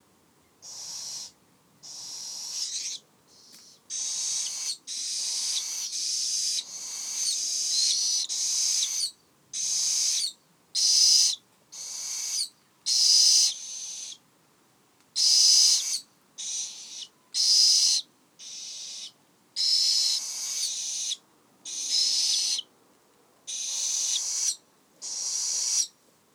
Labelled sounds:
Little Owl (Athene noctua)
- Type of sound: begging call
- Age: juvenile
- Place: Hessay, York, England, United Kingdom
- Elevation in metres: 20
- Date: 2023-07-07 22:00
- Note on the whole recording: begging call 3 recently fledged juveniles; unmodified recording